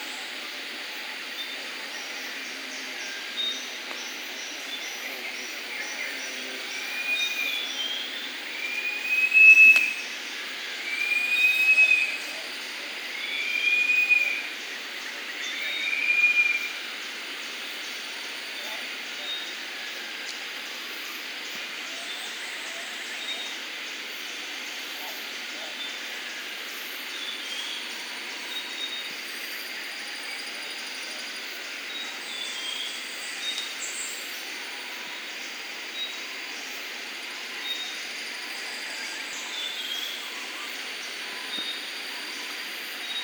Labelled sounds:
Crested Partridge (Rollulus rouloul)
- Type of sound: song